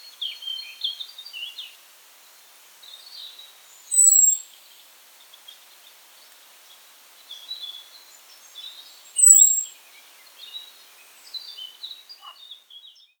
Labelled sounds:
European Robin (Erithacus rubecula)
- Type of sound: call
- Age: adult
- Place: Marval, Haute-Vienne, Nouvelle-Aquitaine, France
- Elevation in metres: 340
- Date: 2020-04-17 16:00
- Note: Tsii call . Mixed woodland with small lake nearby.Warm sunny afternoon